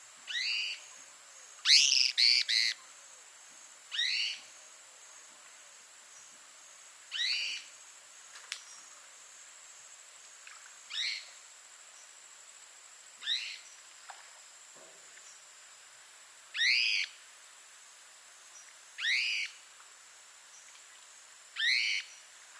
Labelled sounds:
Lesser Kiskadee (Philohydor lictor)